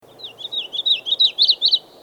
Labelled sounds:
Painted Whitestart (Myioborus pictus)
- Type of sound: song
- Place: Prescott National Forest (near Prescott), Yavapai County, Arizona, United States
- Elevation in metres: 1900
- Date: 2014-03-29 17:00
- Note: Singing from high elevation riparian area with Aspens